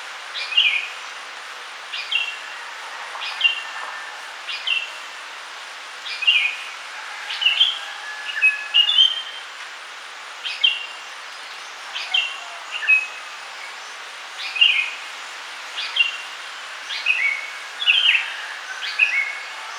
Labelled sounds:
Sooty-headed Bulbul (Pycnonotus aurigaster)
- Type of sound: song